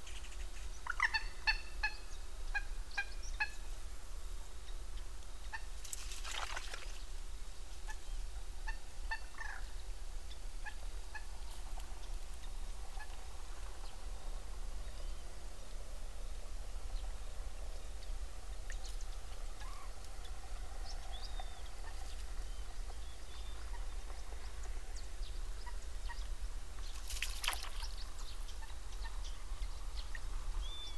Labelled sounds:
Common Moorhen (Gallinula chloropus)
- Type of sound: call